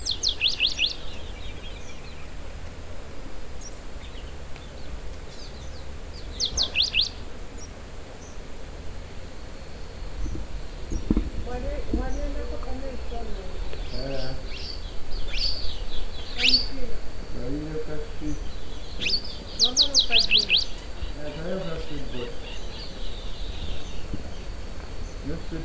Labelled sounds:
African Pied Wagtail (Motacilla aguimp)
- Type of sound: song
- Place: Chembe Bird Sanctuary, near Kalulushi, Copperbelt, Zambia
- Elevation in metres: 1200
- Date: 2013-11-01 13:00